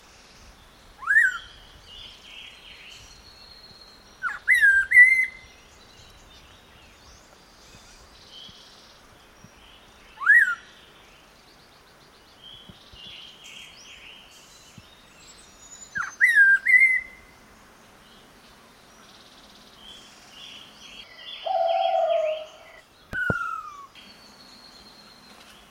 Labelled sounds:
Grey-sided Laughingthrush (Pterorhinus caerulatus)
- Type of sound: alarm call, call, song
- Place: Between Udayak Pass & Hayuliang, Arunachal Pradesh, India
- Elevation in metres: 1380
- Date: 2015-05-02 12:30